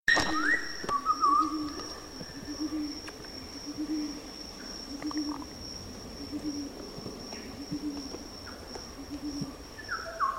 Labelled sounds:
Hooded Pitohui (Pitohui dichrous)
- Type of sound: call
- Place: Lookout Trail, Varirata NP, Kairuku-Hiri, Central Province, Papua New Guinea
- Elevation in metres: 750
- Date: 2016-06-02 08:00
- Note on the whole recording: Two calls, one at the start and another at 45 s